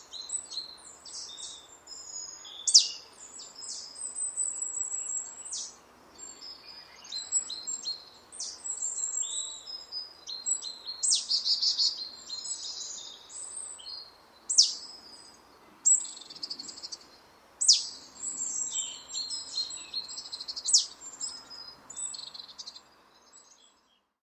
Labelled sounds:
Marsh Tit (Poecile palustris)
- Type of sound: call